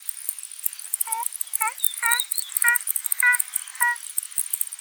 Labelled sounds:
Spanish Imperial Eagle (Aquila adalberti)
- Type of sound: call
- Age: juvenile
- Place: Parque Nacional de Monfragüe (near Torrejón el Rubio), Cáceres, Extremadura, Spain
- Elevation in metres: 260
- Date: 2018-07-01 07:00